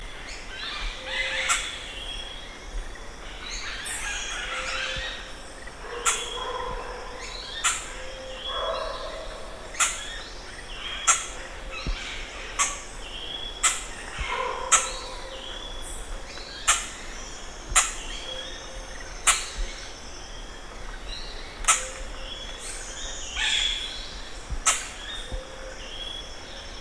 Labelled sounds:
Guttulate Foliage-gleaner (Syndactyla guttulata)
- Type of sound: call
- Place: Palmichal area, Carabobo 600 -, Venezuela
- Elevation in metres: 1400
- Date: 1995-06-04 08:00